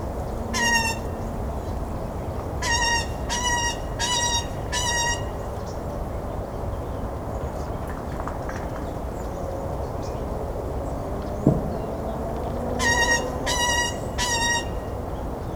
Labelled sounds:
Great-tailed Grackle (Quiscalus mexicanus)
- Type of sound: call
- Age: adult
- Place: Parque Ecológico de Xochimilco, Mexico
- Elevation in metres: 2200
- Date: 2024-02-10 09:30